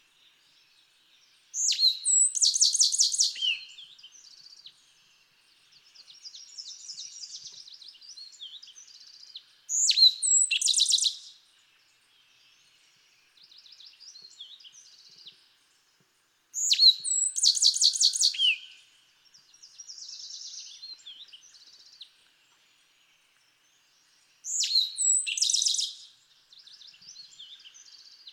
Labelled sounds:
Collared Towhee (Pipilo ocai)
- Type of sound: song
- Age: adult
- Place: Oax, Mex, arroyo Guacamayas, Mexico
- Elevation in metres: 2700
- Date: 2021-06-22 07:30